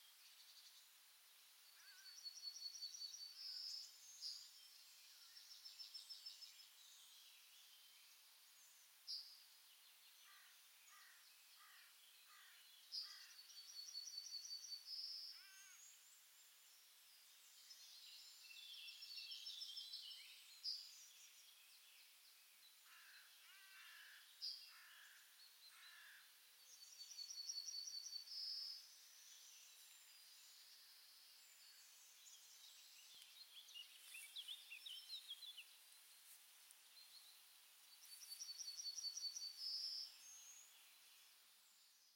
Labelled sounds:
Yellowhammer (Emberiza citrinella)